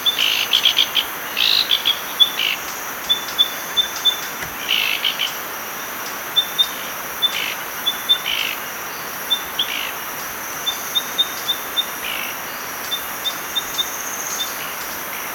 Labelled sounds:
Sharpe's Akalat (Sheppardia sharpei)
- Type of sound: alarm call